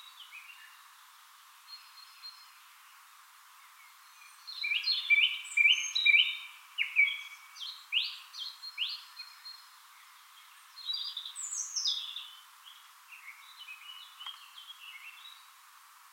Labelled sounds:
Song Thrush (Turdus philomelos)
- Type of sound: song